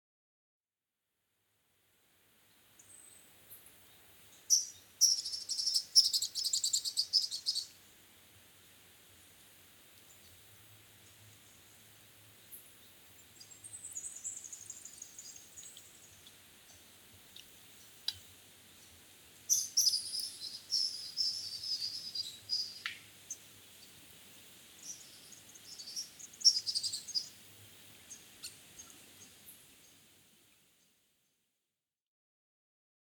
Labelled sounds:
Red-browed Treecreeper (Climacteris erythrops)
- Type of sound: call
- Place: Kanangra, New South Wales, Australia
- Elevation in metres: 1300
- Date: 2013-03-07 07:00